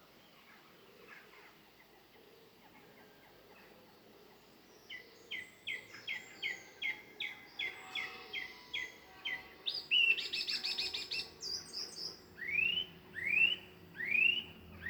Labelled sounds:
Song Thrush (Turdus philomelos)
- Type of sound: song